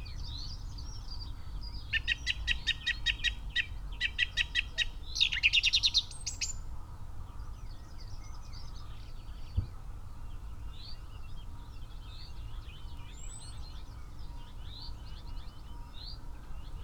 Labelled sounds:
Song Thrush (Turdus philomelos)
- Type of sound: song